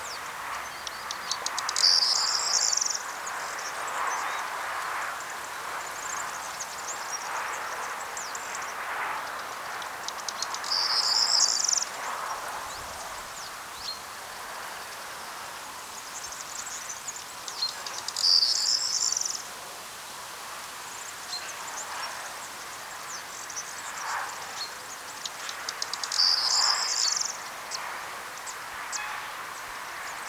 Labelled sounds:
Corn Bunting (Emberiza calandra)
- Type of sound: song
- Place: Conceição de Tavira, Tavira, Faro, Portugal
- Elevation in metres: 90
- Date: 2019-03-07 11:12